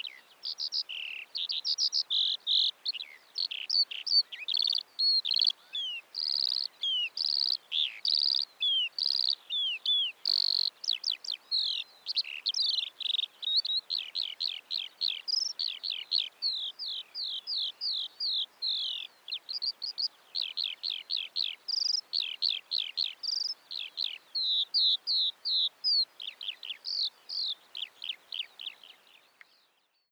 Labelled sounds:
Eurasian Skylark (Alauda arvensis)
- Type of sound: song